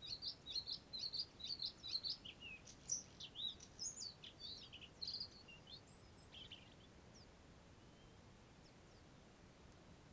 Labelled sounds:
Bluethroat (Luscinia svecica)
- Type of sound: song